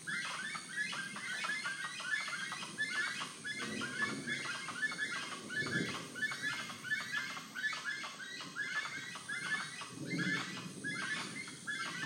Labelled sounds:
Grey-headed Chachalaca (Ortalis cinereiceps)
- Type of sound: alarm call